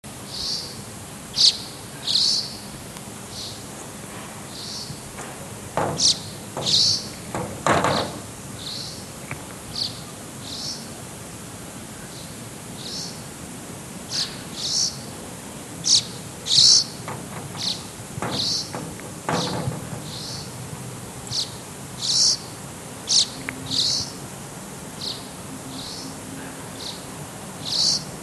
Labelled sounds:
Andean Swallow (Orochelidon andecola)
- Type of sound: call
- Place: La Paz: La Paz City, Bolivia
- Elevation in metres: 3700
- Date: 1984-02-02
- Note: Birds were flying low in the streets. At dawn. Ref: NK 1983-84 XVIA 350-355